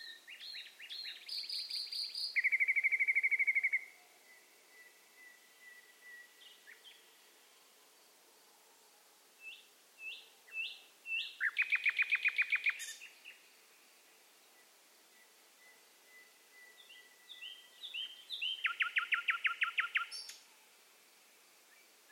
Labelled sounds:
Common Nightingale (Luscinia megarhynchos)
- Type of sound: song